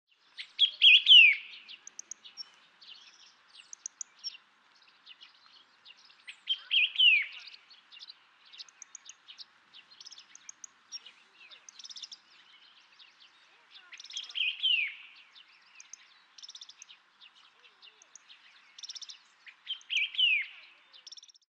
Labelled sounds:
Brown-cheeked Laughingthrush (Trochalopteron henrici)
- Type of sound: song
- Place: Monastery south of Lhasa, China
- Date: 2019-07-24 09:00